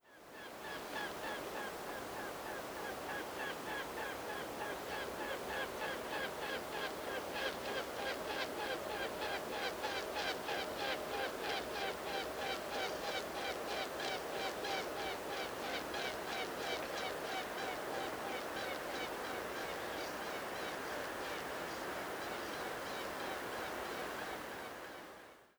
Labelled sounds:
Mute Swan (Cygnus olor)
- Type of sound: wingbeats
- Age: adult
- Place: Aardlapalu, Kastre Rural Municipality, Tartu maakond, Estonia
- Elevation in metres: 30
- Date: 2022-08-08 06:30